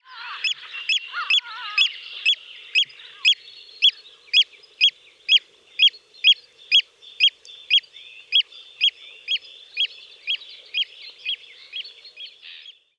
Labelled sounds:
Eurasian Oystercatcher (Haematopus ostralegus)
- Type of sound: call, flight call
- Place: Tullgarn, Hölö, Södermanland, Sweden
- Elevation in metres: 0
- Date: 2021-04-11 08:38